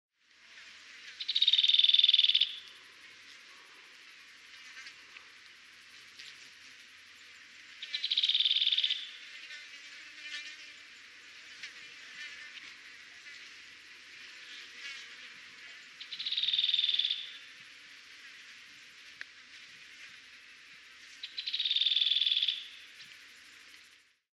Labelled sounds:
Crested Hornero (Furnarius cristatus)
- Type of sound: call
- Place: 20 km west of Taco Pozo, Salta, Argentina
- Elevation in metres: 20
- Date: 2013-10-21 18:00